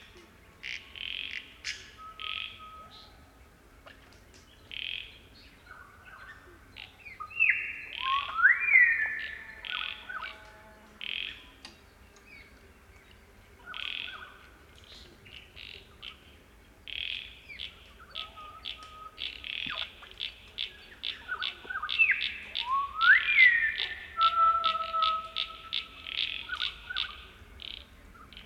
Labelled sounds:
Pied Currawong (Strepera graculina)
- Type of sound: song